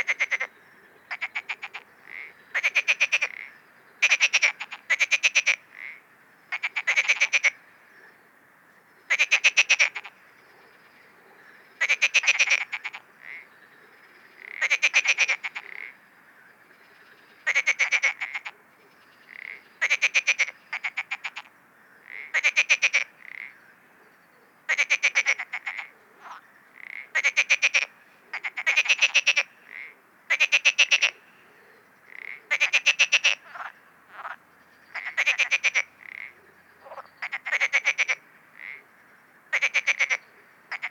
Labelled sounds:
Marsh Frog (Pelophylax ridibundus)
- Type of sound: advertisement call